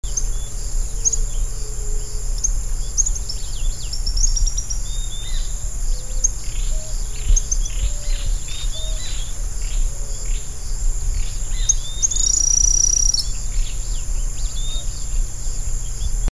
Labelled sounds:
Cattle Tyrant (Machetornis rixosa)
- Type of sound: call
- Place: PROCOSARA, PN San Rafael, Paraguay
- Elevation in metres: 300
- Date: 2007-03-23
- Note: score for single note. often repeated